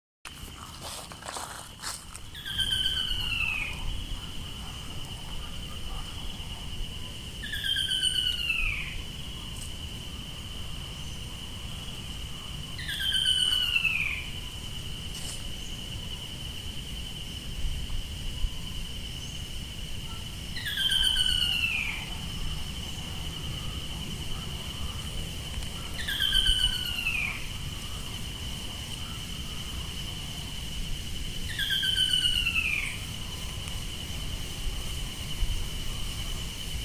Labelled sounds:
Buff-throated Foliage-gleaner (Automolus ochrolaemus)
- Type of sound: song
- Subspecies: pallidigularis
- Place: Ibagué, Tolima, Colombia
- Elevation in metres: 1300
- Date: 2021-07-20 07:00